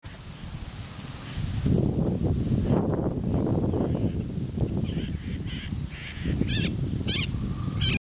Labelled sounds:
Blue-crowned Parakeet (Thectocercus acuticaudatus)
- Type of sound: flight call, song
- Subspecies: koenigi
- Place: Pueblo El Hatillo, San Juan de Capistrano, Anzoategui, Venezuela
- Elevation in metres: 0
- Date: 2014-09-06 07:00
- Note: a couple perching close to the ground in a almendron bush and flying off - windy morning at the dune area of the beach